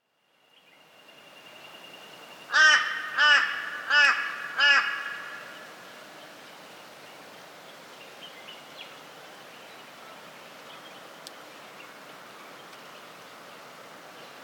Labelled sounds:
Torresian Crow (Corvus orru)
- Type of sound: call
- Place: Litchfield Park, Northern Territory, Australia
- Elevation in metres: 80
- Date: 2012-10-25 07:00